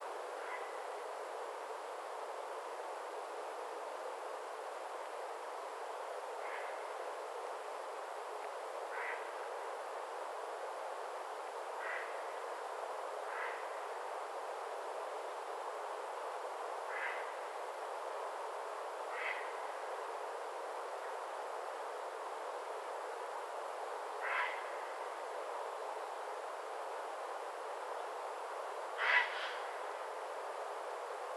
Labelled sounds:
Grey Heron (Ardea cinerea)
- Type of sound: flight call
- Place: Siebentischwald, Augsburg, Bavarian Swabia, Bavaria, Germany
- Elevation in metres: 500
- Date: 2014-09-04 07:30